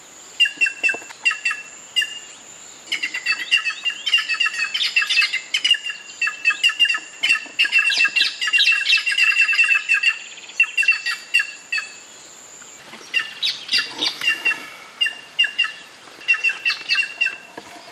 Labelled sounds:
White-naped Jay (Cyanocorax cyanopogon)
- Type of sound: alarm call, song
- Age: adult
- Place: Monte Alegre, Comunidade Tinguizal Kalunga, Goiás, Brazil
- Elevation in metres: 460
- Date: 2023-04-12 11:49
- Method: in the hand
- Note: Em um mobbing